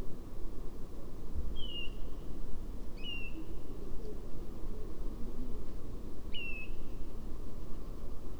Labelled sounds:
European Golden Plover (Pluvialis apricaria)
- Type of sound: nocturnal flight call
- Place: Rosslare Harbour, Wexford, County Wexford, Ireland
- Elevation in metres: 20
- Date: 2022-10-18 01:30